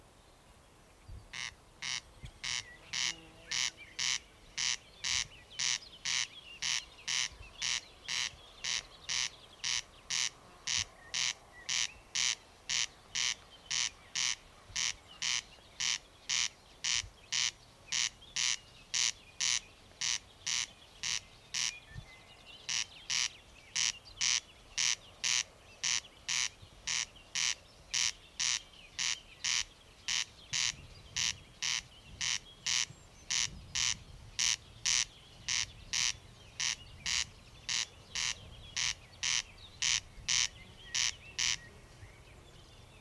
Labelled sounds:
Corn Crake (Crex crex)
- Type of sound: song
- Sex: male
- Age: adult
- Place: Arrondissement de Saint-Claude (near Bellefontaine), Jura, Bourgogne-Franche-Comté, France
- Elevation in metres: 1100
- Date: 2023-06-11 09:40